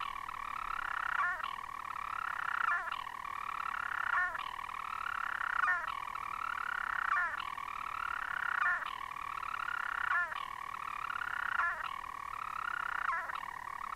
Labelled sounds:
European Storm Petrel (Hydrobates pelagicus)
- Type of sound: song